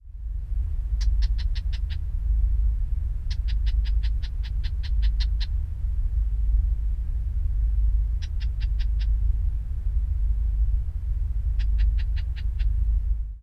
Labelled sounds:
Isabelline Shrike (Lanius isabellinus)
- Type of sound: call
- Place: Griend, Netherlands
- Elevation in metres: 0
- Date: 2018-10-15 19:30
- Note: calling at dusk about 20 min after sunset, based on plumage this bird was probably a first winter Daurian Shrike Lanius isabellinus, however bird matches Turkestan Shrikes Lanius phoenicuroides that are uploaded on xeno-canto perfectly and the only example of a calling Daurian Shrike is similar but higher pitched, comments welcome